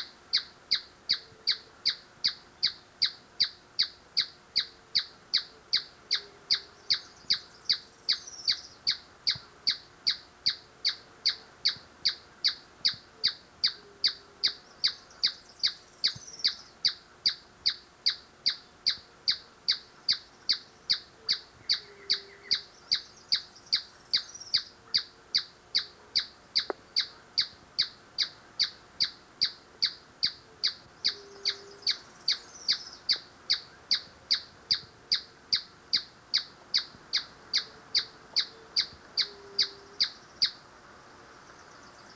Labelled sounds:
Planalto Tapaculo (Scytalopus pachecoi)
- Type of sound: song